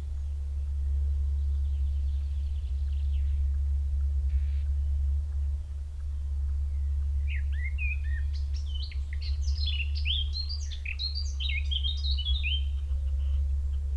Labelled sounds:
Eurasian Blackcap (Sylvia atricapilla)
- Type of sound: song